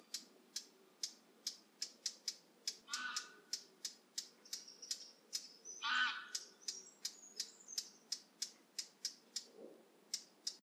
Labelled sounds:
Eurasian Blackcap (Sylvia atricapilla)
- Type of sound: call
- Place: Oder-Spree (near Storkow (Mark)), Brandenburg, Germany
- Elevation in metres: 40
- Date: 2020-09-07 06:15